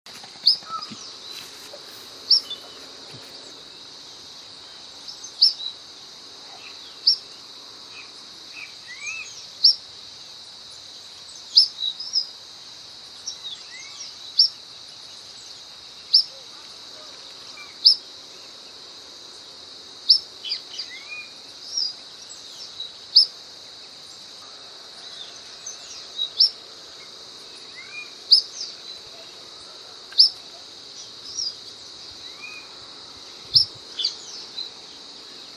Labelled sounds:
Scarlet Flycatcher (Pyrocephalus rubinus)
- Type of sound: call
- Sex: male
- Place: Piscicultura - Goiânia, Goiânia, Goiás, Brazil
- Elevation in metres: 700
- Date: 2018-07-20 9:17